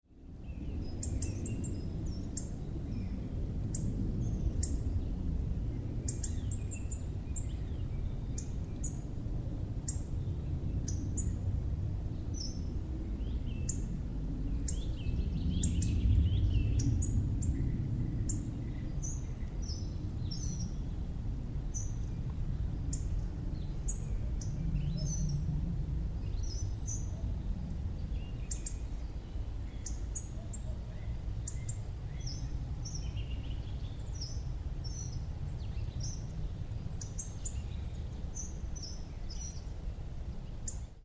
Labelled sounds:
Hawfinch (Coccothraustes coccothraustes)
- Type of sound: song
- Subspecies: coccothraustes
- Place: Challex, Ain, France
- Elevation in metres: 410
- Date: 2008-03-03
- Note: Even though this is a fairly common species around here, song is rarely heard